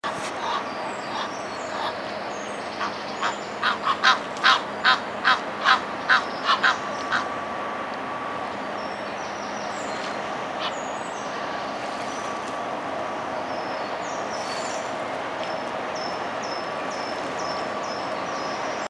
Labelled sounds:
Egyptian Goose (Alopochen aegyptiaca)
- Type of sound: alarm call
- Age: adult
- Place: Deichvorland Rheinbogen Flittard, Germany
- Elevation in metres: 40
- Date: 2021-06-27 09:35
- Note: A pair with 7 pulli swimming on river Rhine - one of the adults warning